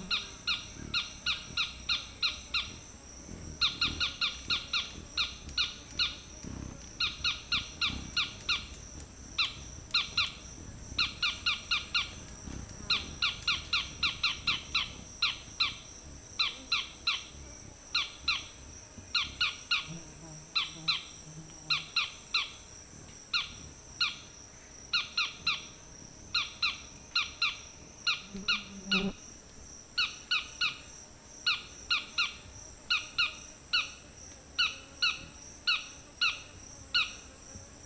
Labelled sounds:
Saffron-crested Tyrant-Manakin (Neopelma chrysocephalum)